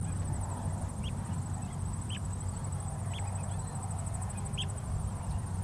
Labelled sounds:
Wrybill (Anarhynchus frontalis)
- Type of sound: call, flight call
- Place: Robert Findlay Wildlife Reserve (near Miranda), New Zealand
- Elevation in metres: 0
- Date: 2020-01-19 12:00